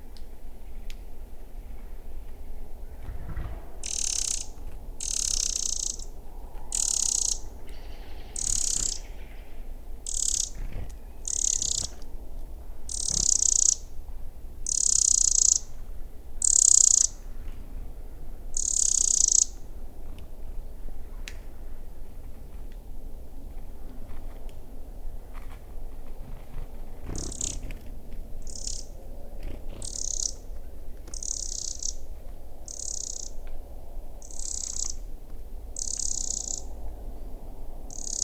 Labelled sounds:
Eurasian Wren (Troglodytes troglodytes)